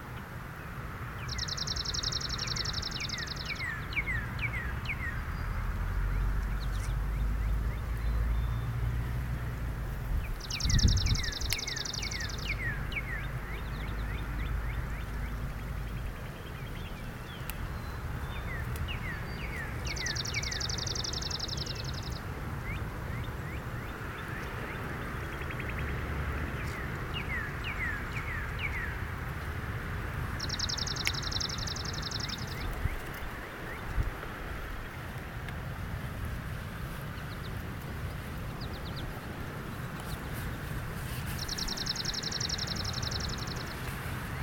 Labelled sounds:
Swamp Sparrow (Melospiza georgiana)
- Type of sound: song